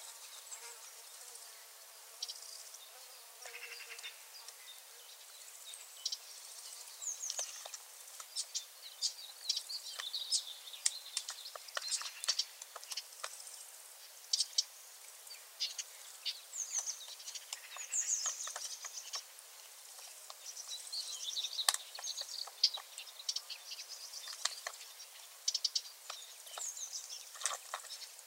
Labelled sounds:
Black Woodpecker (Dryocopus martius)
- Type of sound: call